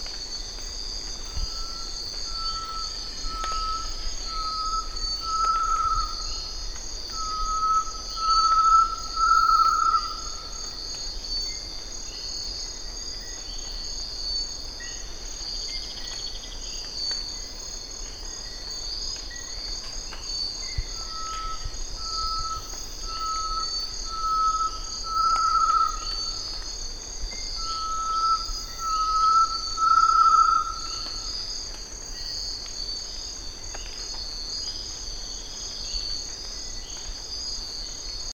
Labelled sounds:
Great Tinamou (Tinamus major)
- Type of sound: song